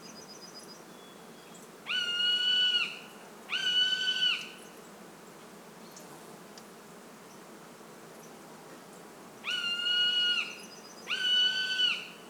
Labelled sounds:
Common Buzzard (Buteo buteo)
- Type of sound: begging call